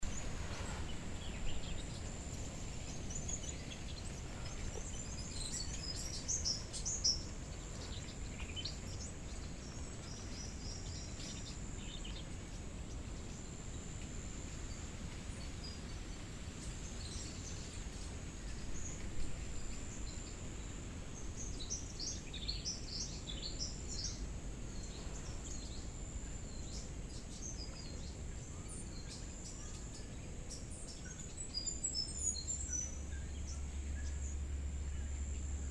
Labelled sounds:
Grey Fantail (Rhipidura albiscapa)
- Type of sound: call
- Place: Upper Barron, Tablelands Regional, Queensland, Australia
- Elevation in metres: 750
- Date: 2010-10-07 10:00
- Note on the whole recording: Sounds like a mistletoe bird?